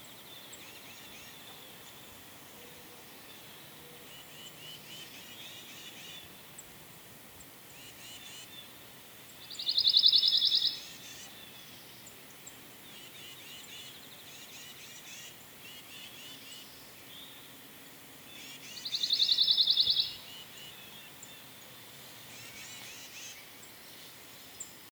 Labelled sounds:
Pine Warbler (Setophaga pinus)
- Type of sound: song